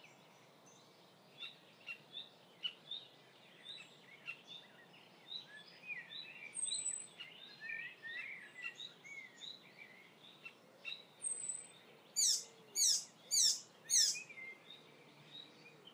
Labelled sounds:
Icterine Warbler (Hippolais icterina)
- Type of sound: song